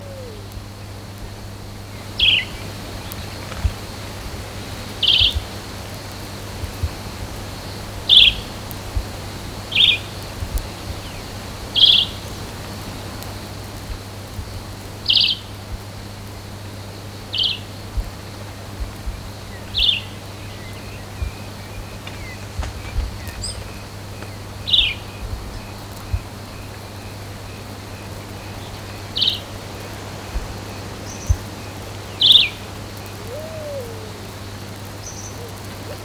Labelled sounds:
Red-eyed Vireo (Vireo olivaceus)
- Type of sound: call
- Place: Samaipata (1500 m asl), Bolivia
- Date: 2001-11-11
- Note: calls. Habitat: Dry forest, Scrub. Ref: CR02A468